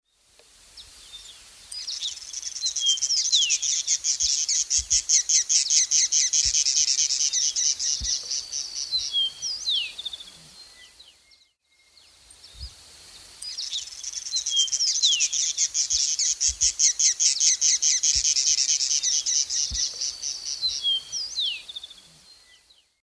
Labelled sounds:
Chestnut-collared Swift (Streptoprocne rutila)
- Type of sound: flight call
- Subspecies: brunnitorques
- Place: Napo: 'Cabañas San Isidro', 1-2 km SW Cosanga, Ecuador
- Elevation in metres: 2000
- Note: Moore et al. 2013: Bird Sounds of Ecuador DVD Flock. Looped once